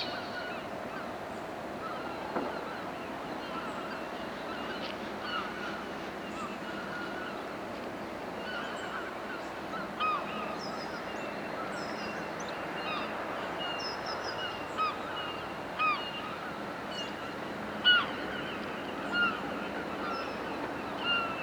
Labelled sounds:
European Herring Gull (Larus argentatus)
- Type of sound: nocturnal flight call